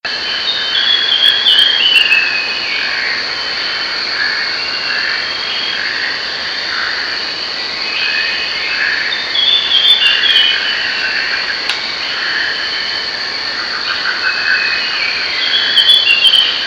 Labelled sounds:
Sharpe's Akalat (Sheppardia sharpei)
- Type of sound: song
- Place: Nyumbanitu, Udzungwa Mts, Iringa Region, Tanzania
- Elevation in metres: 1720
- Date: 1992-03-24 06:21